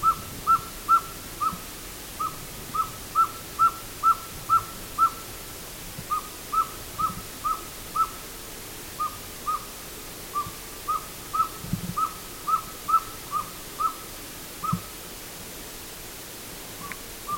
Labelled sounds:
Northern Saw-whet Owl (Aegolius acadicus)
- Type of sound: call